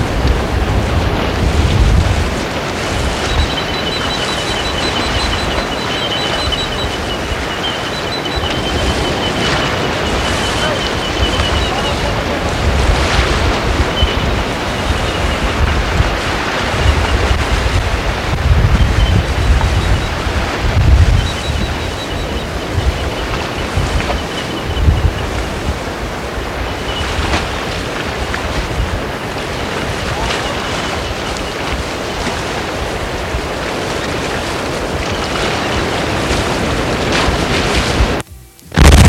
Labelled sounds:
Wandering Tattler (Tringa incana)
- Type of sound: song